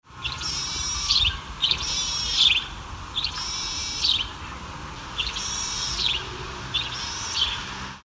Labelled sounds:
Mourning Sierra Finch (Rhopospina fruticeti)
- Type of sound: song
- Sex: male
- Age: adult
- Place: San José de Maipo, Cordillera, Región Metropolitana, Chile
- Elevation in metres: 1200
- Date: 2019-10-25 16:00